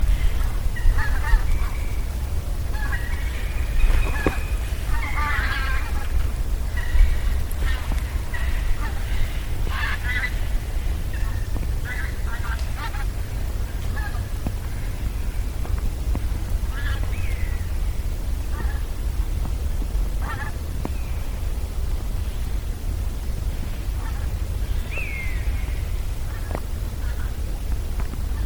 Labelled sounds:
Tundra Bean Goose (Anser serrirostris)
- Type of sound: flight call
- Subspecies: rossicus
- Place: Kampinoski NP, Poland
- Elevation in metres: 50
- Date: 2011-10-02
- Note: calls of migrating flock (birds not seen, so flock may be mixed Tundra and Taiga Bean Geese, but in the area, Tundra Bean Geese is much more numerous)